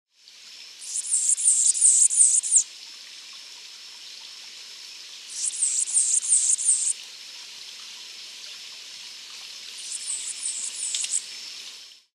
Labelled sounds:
Bananaquit (Coereba flaveola)
- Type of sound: song
- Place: Altos del Maria area, Panama
- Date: 2015-02-26 8:00